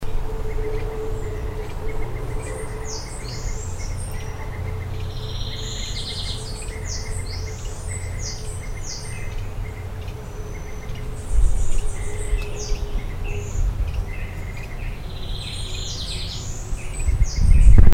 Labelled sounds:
Lesson's Seedeater (Sporophila bouvronides)
- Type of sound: song
- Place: Parque Nacional Natural Macuira, Colombia
- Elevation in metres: 500
- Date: 2005-07-05 08:00